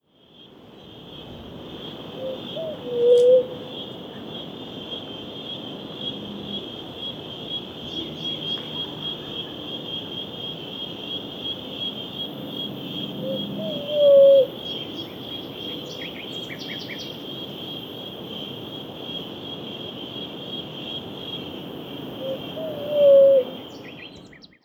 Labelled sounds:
White-tipped Dove (Leptotila verreauxi)
- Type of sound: song
- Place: Corregimiento de Bejuco, Chame, Panamá, Panama
- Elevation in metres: 40
- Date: 2020-03-08 09:00